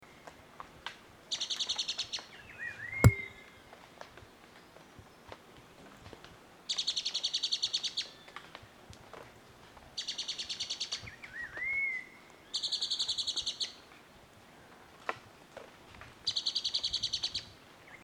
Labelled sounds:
Greenish Tyrannulet (Phyllomyias virescens)
- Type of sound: call
- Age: adult
- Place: São José dos Campos, São Paulo, Brazil
- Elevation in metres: 750
- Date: 2020-06-02 07:30